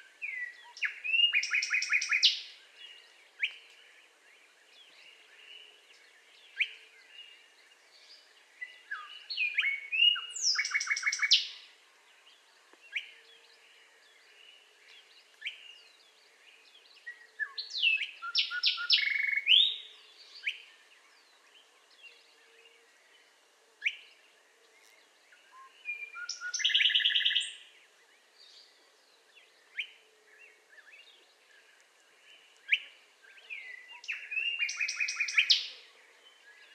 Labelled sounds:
Sinaloa Wren (Thryophilus sinaloa)
- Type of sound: song